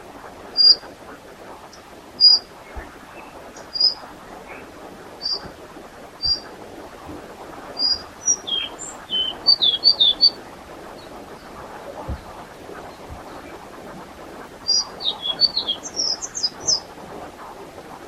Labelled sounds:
Semicollared Flycatcher (Ficedula semitorquata)